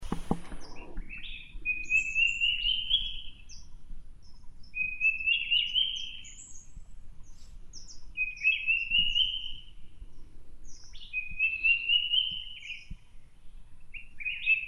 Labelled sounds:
Square-tailed Drongo-Cuckoo (Surniculus lugubris)
- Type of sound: song
- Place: Kaeng Krachan National Park, KM 17, Phetchaburi, Thailand
- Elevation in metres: 340
- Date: 2016-02-02 16:00